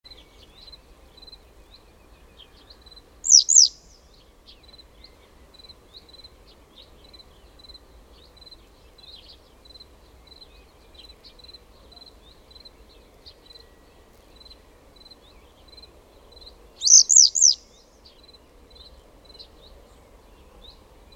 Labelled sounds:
Western Yellow Wagtail (Motacilla flava)
- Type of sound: song
- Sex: male
- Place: Cologne, Provincia di Brescia, Lombardia, Italy
- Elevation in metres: 170
- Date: 2016-05-12 19:45